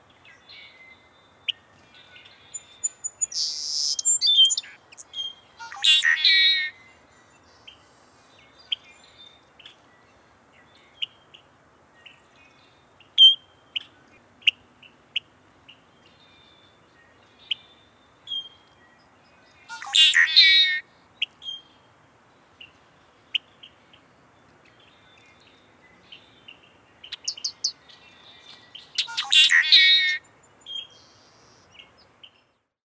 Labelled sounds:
Red-winged Blackbird (Agelaius phoeniceus)